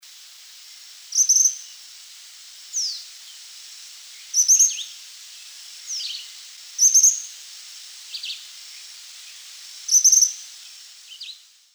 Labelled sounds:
Tropical Kingbird (Tyrannus melancholicus)
- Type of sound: song
- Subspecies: melancholicus
- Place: Boraceia Biological Station, SP state, Brazil
- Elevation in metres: 825
- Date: 1997-12-19 16:02
- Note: In a cecropia beside a river in montane forest